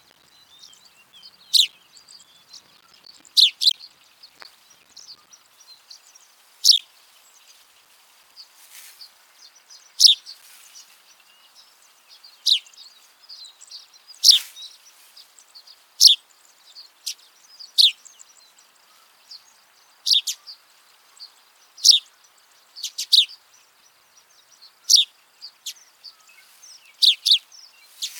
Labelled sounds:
Plain-backed Sparrow (Passer flaveolus)
- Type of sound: call